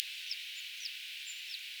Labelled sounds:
Citrine Wagtail (Motacilla citreola)
- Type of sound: call
- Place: Baikal Ringing Station, Tankhoy, Irkutsk, Russian Federation
- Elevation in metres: 440
- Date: 2018-05-23 06:27